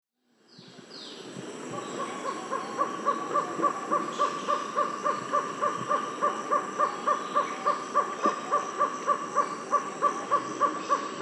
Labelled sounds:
Slaty-tailed Trogon (Trogon massena)
- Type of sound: song
- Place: Esquinas lodge, Piedras Blancas NP, Puntarenas, Costa Rica
- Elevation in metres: 100
- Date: 2010-03-20 08:20
- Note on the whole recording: (Background: Short-billed Pigeon, Red-capped Manakin)